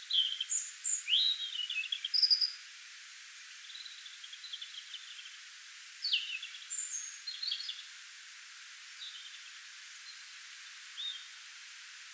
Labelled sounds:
European Robin (Erithacus rubecula)
- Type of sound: song